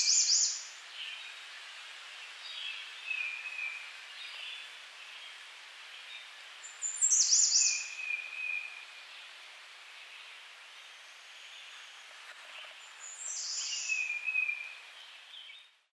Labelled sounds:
Tufted Titmouse (Baeolophus bicolor)
- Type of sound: call